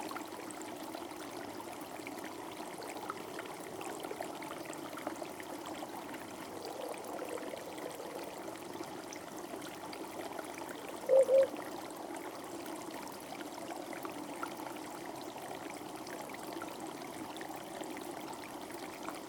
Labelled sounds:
Himalayan Owl (Strix nivicolum)
- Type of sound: song
- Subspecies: nivicolum
- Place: Lugu Lake, Ninglang, Yunnan, China
- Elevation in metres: 2900
- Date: 2021-07-14 00:00